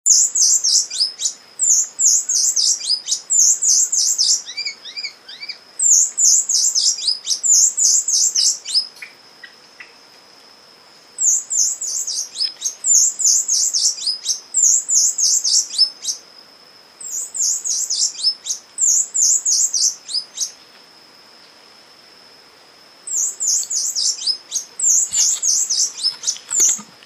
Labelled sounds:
Cinnamon-throated Hermit (Phaethornis nattereri)
- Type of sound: song
- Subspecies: maranhaoensis
- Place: Aruanã - GO (near Aruanã), Aruanã, Goiás, Brazil
- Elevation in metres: 260
- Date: 2018-08-26 7:54